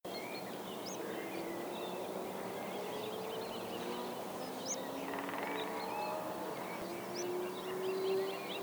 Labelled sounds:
Water Pipit (Anthus spinoletta)
- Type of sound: call
- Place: Leusden, Leusden, Utrecht, Netherlands
- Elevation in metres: 10
- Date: 2020-04-04 08:00